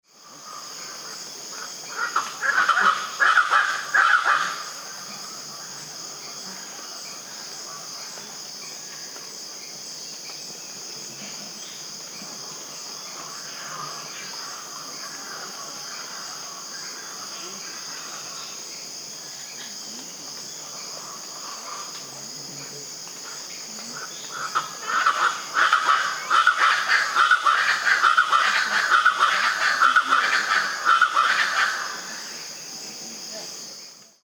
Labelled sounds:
Speckled Chachalaca (Ortalis guttata)
- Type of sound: call
- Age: adult
- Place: Machuhuasi Lake, Alto Madre de Dios, Peru
- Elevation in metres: 500
- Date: 2019-09-26 11:40